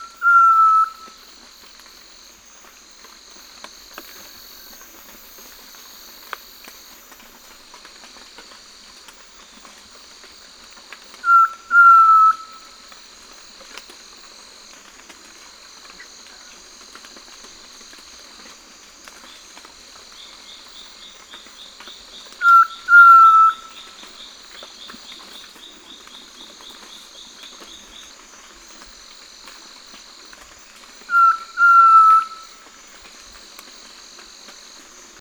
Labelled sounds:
Ochre-striped Antpitta (Grallaria dignissima)
- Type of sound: song